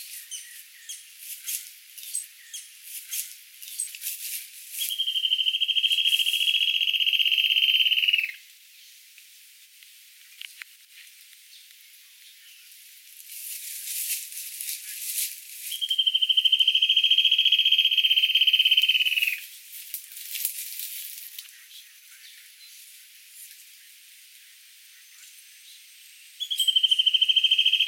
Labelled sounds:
White-browed Antbird (Myrmoborus leucophrys)
- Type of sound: song